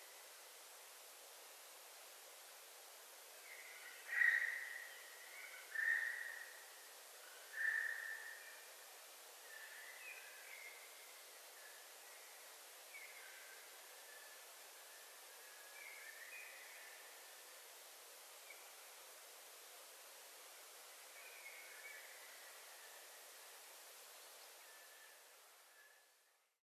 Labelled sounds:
Eurasian Jay (Garrulus glandarius)
- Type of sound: call